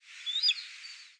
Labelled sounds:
Harris's Hawk (Parabuteo unicinctus)
- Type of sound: call
- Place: Humedal de Mantagua, Valparaiso, Región de Valparaíso, Chile
- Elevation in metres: 10
- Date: 2018-06-16 17:30